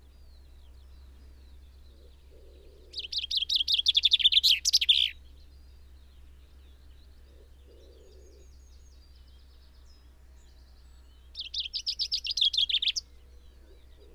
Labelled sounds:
Common Chaffinch (Fringilla coelebs)
- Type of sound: song